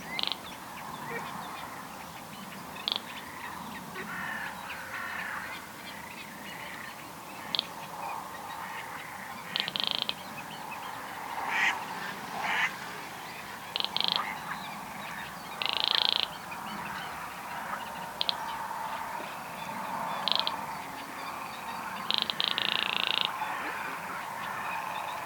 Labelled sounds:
Baillon's Crake (Zapornia pusilla)
- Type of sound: song